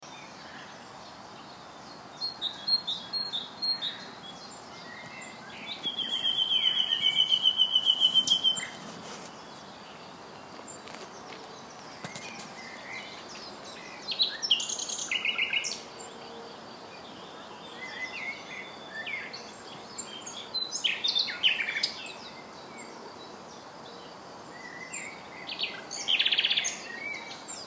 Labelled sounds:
Common Nightingale (Luscinia megarhynchos)
- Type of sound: song
- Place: Altach, Feldkirch, Vorarlberg, Austria
- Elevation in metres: 420
- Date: 2020-04-24
- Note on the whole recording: Nightingale stopped singing when Song Thrush started singing